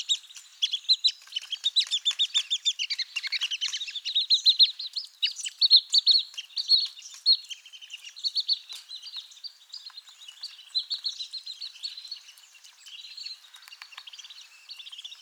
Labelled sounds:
Pygmy Nuthatch (Sitta pygmaea)
- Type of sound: call